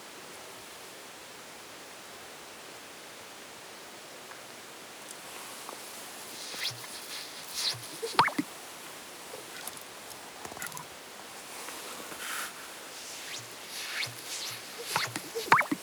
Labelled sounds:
Sage Grouse (Centrocercus urophasianus)